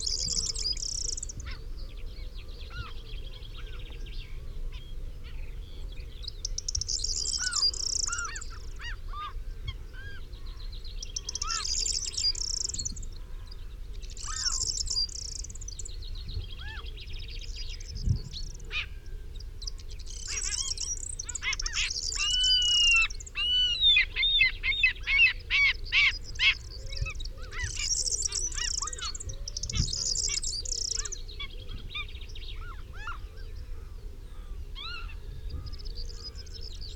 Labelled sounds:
Common Gull (Larus canus)